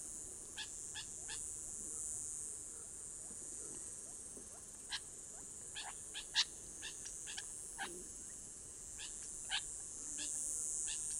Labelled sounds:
Gambel's Quail (Callipepla gambelii)
- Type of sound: call